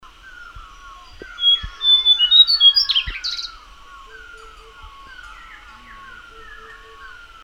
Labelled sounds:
Lesser Shortwing (Brachypteryx leucophris)
- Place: Rashigang, Paro, Bhutan
- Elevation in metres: 2300
- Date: 2020-06-18 07:00